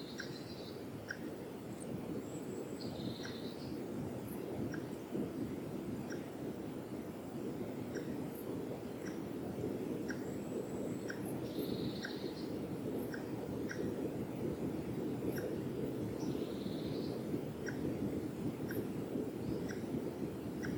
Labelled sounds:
Grey-headed Woodpecker (Picus canus)